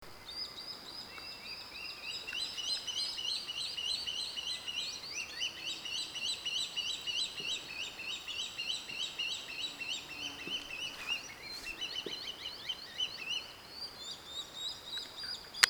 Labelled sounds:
Swallow-tailed Kite (Elanoides forficatus)
- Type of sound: flight call
- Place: Parque Nacional La Muralla, Olancho, Honduras
- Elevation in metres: 900
- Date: 2017-08-19 08:30